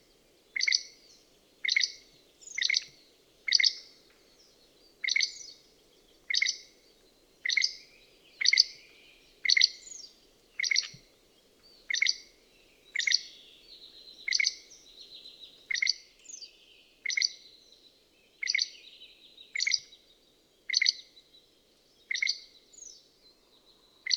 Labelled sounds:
Great Grey Shrike (Lanius excubitor)
- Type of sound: song